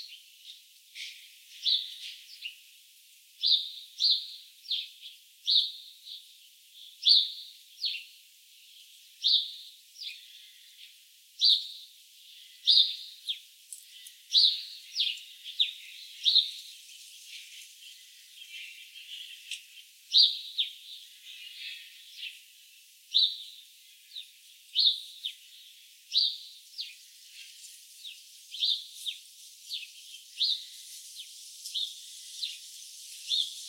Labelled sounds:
House Sparrow (Passer domesticus)
- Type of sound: call